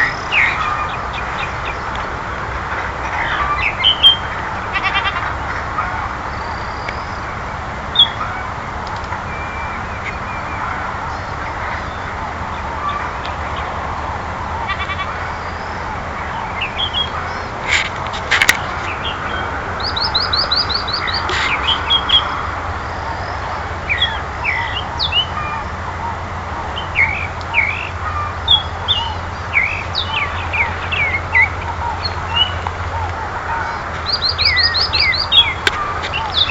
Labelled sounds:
Tropical Gnatcatcher (Polioptila plumbea)